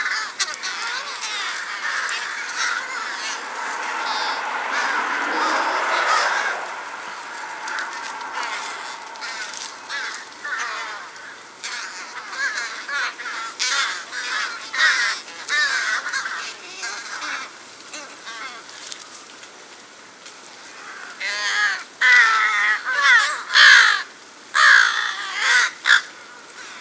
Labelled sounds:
American Crow (Corvus brachyrhynchos)
- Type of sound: call